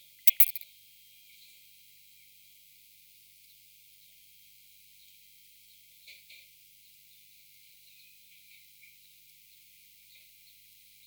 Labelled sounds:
Cyprian Plump Bush-cricket (Isophya mavromoustakisi)
- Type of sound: calling song